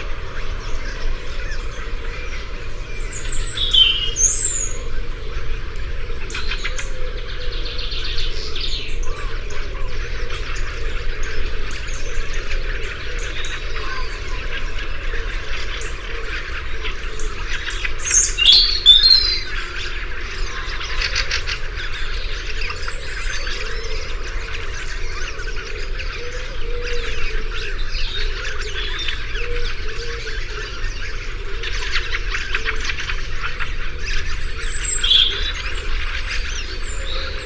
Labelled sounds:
Fieldfare (Turdus pilaris)